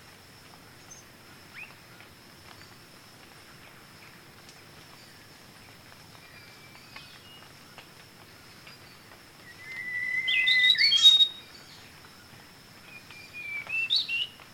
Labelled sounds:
Shade Bush Warbler (Horornis parens)